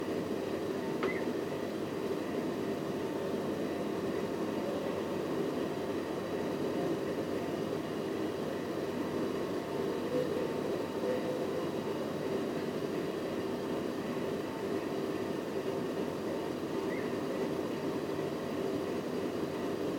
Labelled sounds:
Little Bittern (Ixobrychus minutus)
- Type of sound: nocturnal flight call
- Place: Plaça Vila VNG - Catalunya, Spain
- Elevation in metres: 20
- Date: 2021-09-04 04:10